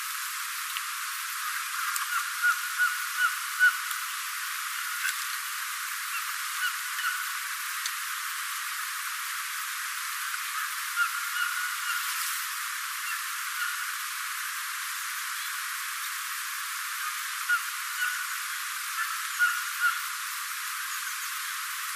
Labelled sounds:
Short-toed Snake Eagle (Circaetus gallicus)
- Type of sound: call
- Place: Pradelles-Cabardès, Aude, Languedoc-Roussillon, France
- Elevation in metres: 850
- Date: 2014-03-16 17:00
- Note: In mountain. Forest of conifers. Bird recorded far off. Maybe a bird of prey? Thank you in advance for your help. Bernard